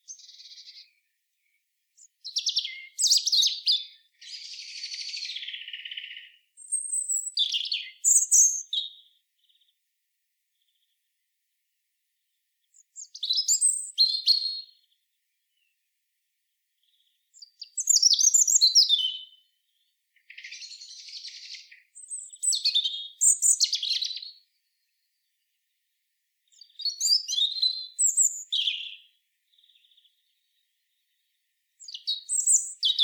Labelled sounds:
European Robin (Erithacus rubecula)
- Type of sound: song